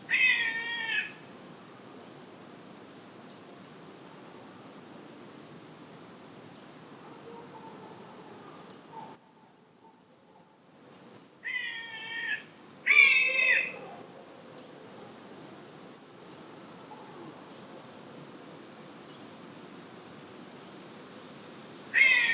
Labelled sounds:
Common Buzzard (Buteo buteo)
- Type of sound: begging call